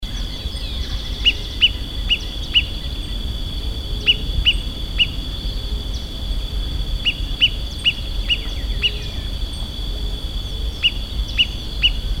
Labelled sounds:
Smoke-colored Pewee (Contopus fumigatus)
- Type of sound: call
- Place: Salta: La Misión, Argentina
- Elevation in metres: 1270
- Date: 2022-01-03 07:20